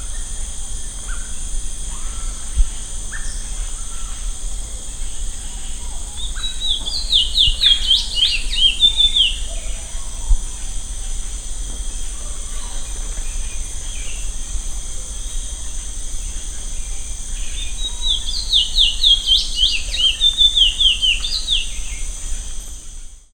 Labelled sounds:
Chestnut-bellied Seed Finch (Sporophila angolensis)
- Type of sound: Song